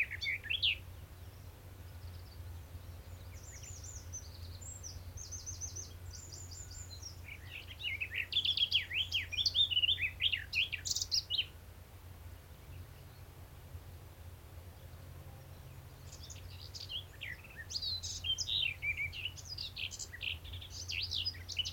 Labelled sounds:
Garden Warbler (Sylvia borin)
- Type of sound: song